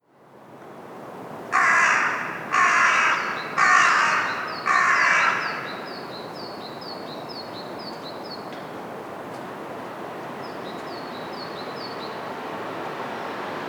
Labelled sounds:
Carrion Crow (Corvus corone)
- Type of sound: call
- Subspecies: corone
- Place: Paris, Arrondissement de Paris, Île-de-France, France
- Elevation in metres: 50
- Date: 2020-01-16 09:30
- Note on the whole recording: Crow calling from a rooftop in Paris, probably the 2cy youngster of the resident couple. Background noises: city traffic hum Equipment: Sennheiser K6/ME67 + Tascam DR-100MkIII Edits: -6dB high-pass filter at 500Hz